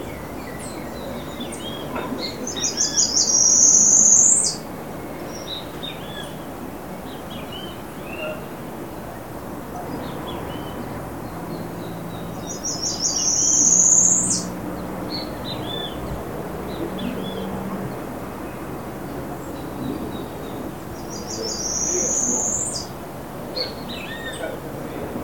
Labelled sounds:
Tropical Parula (Setophaga pitiayumi)
- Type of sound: song
- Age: adult
- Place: Resende, Rio de Janeiro, Brazil
- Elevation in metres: 800
- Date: 2021-09-23 7:05